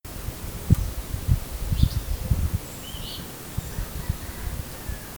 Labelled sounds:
Eastern Phoebe (Sayornis phoebe)
- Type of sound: call
- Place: Heiskell, Anderson County, Tennessee, United States
- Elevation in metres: 280
- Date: 2019-03-17 15:30
- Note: Need ID help with the first call on this recording (at 0:1.7). It may be an Eastern Phoebe (as is the second, I assume) but it's not a Phoebe call I'm familiar with. Thanks. Conclusion: first call is E. Phoebe "Breep-it" (Pieplow)